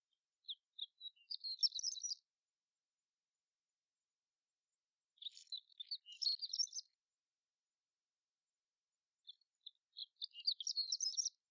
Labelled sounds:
Horned Lark (Eremophila alpestris)
- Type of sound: song
- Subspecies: arcticola
- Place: Yukon, Unorganized, Yukon, Yukon Territory, Canada
- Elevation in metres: 1700
- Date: 2017-05-31 05:00
- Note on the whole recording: Recorded in heavy wind. I applied a bandpass filter, removed hisses and clicks, and silenced gaps between songs where there was residual wind noise